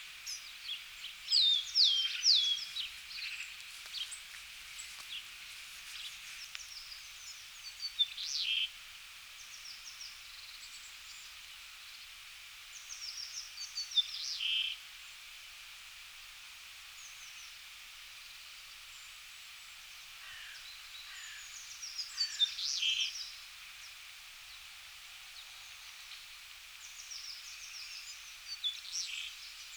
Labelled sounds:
Willow Tit (Poecile montanus)